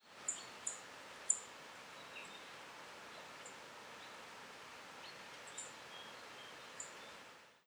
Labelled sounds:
Rustic Bunting (Emberiza rustica)
- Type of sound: call
- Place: Holmögadd, Västerbottens län, Sweden
- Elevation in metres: 0
- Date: 2021-09-25 09:00